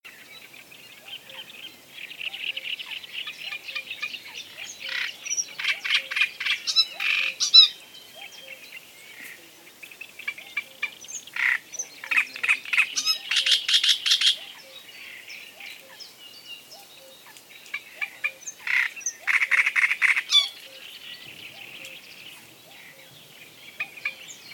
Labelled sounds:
Great Reed Warbler (Acrocephalus arundinaceus)
- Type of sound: song
- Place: Buxières-sous-les-Côtes, Meuse, Grand Est, France
- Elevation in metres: 220
- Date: 2018-04-29 13:55